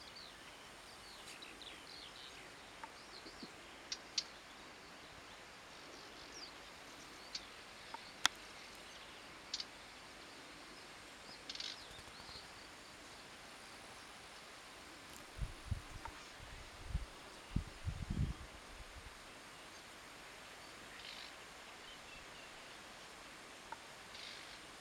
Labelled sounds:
Sedge Warbler (Acrocephalus schoenobaenus)
- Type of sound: call
- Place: Toky, Pidvolochys'kyi district, Ternopil's'ka oblast, Ukraine
- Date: 2018-06-21 19:33